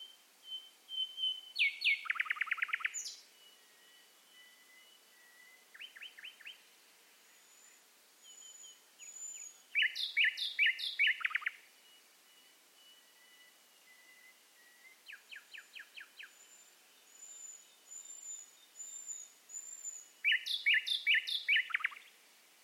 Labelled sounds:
Common Nightingale (Luscinia megarhynchos)
- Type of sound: song